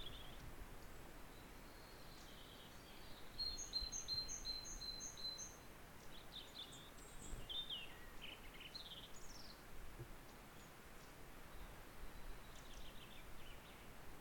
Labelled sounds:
Great Tit (Parus major)
- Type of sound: song